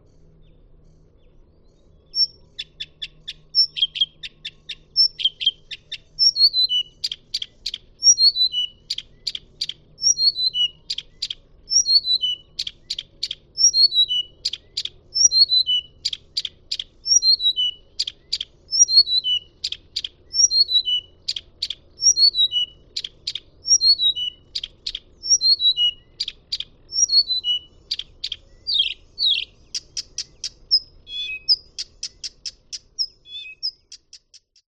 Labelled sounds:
Blyth's Reed Warbler (Acrocephalus dumetorum)
- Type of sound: song